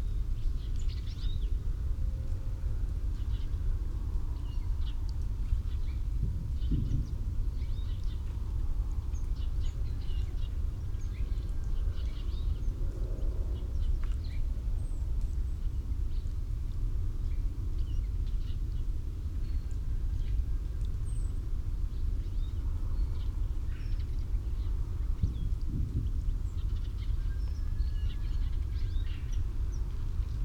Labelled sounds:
Eurasian Blue Tit (Cyanistes caeruleus)
- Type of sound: call